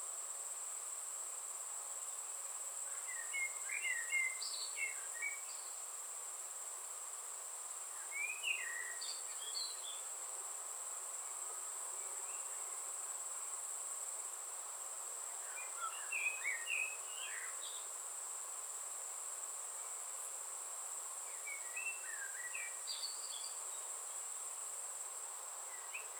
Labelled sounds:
Common Blackbird (Turdus merula)